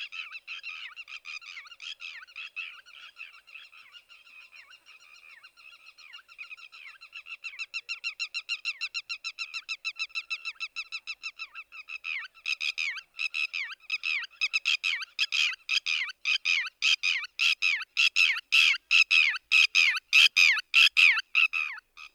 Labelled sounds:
Red-wattled Lapwing (Vanellus indicus)
- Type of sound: call